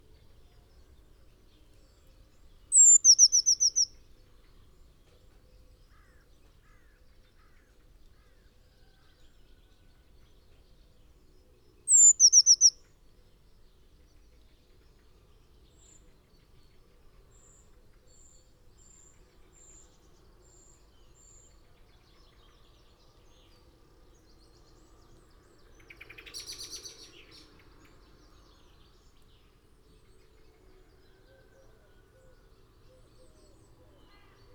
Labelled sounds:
Eurasian Blue Tit (Cyanistes caeruleus)
- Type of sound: song
- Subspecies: obscurus
- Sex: male
- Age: adult
- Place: Ryedale District (near Helperthorpe), North Yorkshire, England, United Kingdom
- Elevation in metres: 80
- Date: 2021-02-15 07:21